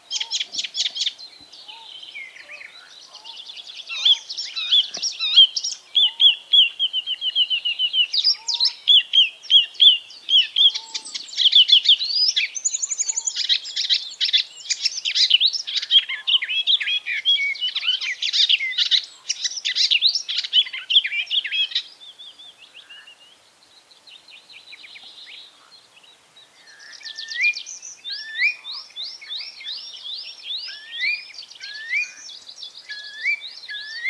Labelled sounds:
Icterine Warbler (Hippolais icterina)
- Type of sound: song
- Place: Kalmthout, Antwerpen, Vlaanderen, Belgium
- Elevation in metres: 20
- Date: 2020-05-16 00:00